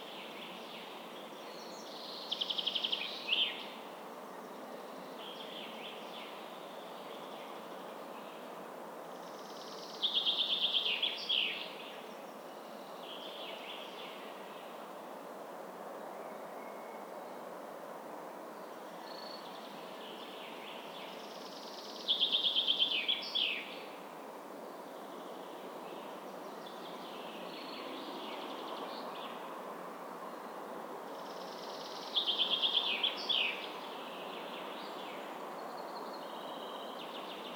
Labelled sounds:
Common Chaffinch (Fringilla coelebs)
- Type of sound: song